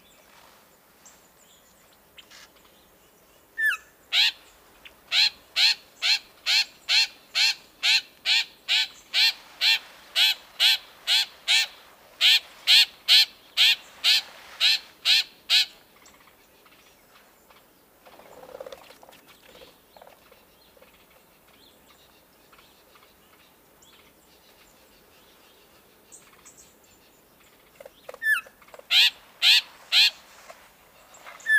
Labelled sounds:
Audubon's Oriole (Icterus graduacauda)
- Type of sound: call